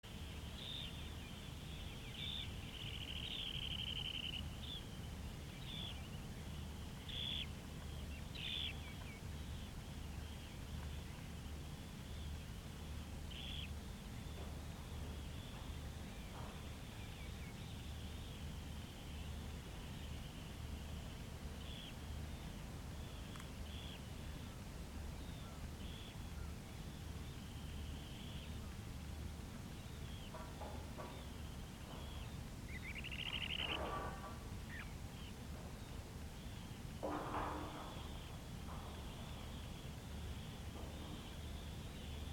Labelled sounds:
Dunlin (Calidris alpina)
- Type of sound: call
- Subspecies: sakhalina
- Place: Noglikskiy Rayon, Sakhalin Oblast, Russian Federation
- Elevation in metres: 10
- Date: 2018-07-19 06:00